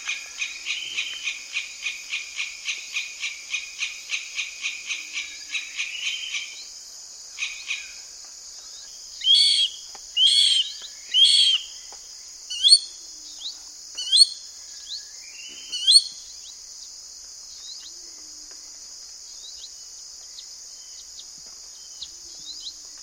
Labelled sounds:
Variable Goshawk (Accipiter hiogaster)